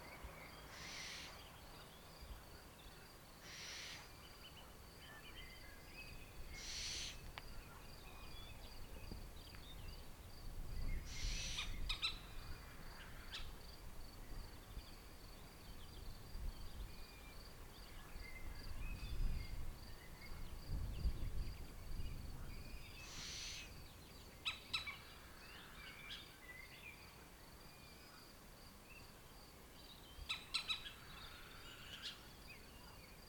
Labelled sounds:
Little Owl (Athene noctua)
- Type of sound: alarm call, begging call
- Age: adult, juvenile
- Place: Arrondissement de Cholet (near Beaupréau-en-Mauges), Maine-et-Loire, Pays de la Loire, France
- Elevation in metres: 100
- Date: 2022-06-07 22:12